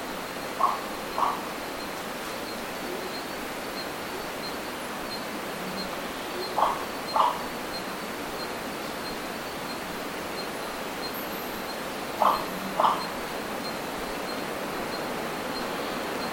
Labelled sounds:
Cinnabar Boobook (Ninox ios)
- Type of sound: song